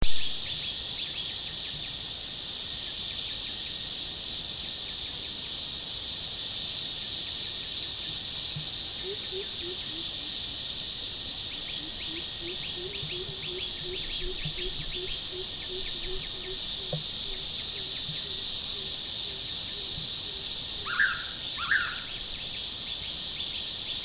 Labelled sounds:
Greater Coucal (Centropus sinensis)
- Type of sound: call
- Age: adult
- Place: Yebyu (near Myaukpu), Dawei, Tanintharyi Region, Myanmar
- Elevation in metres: 20
- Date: 2014-05-29 09:00